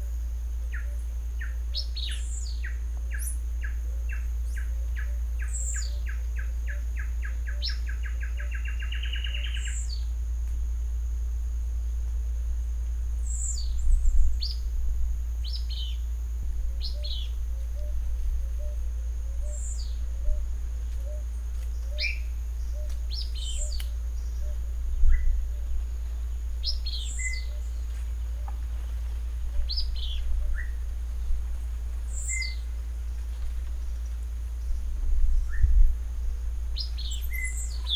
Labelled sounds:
Willow Flycatcher (Empidonax traillii)
- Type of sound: song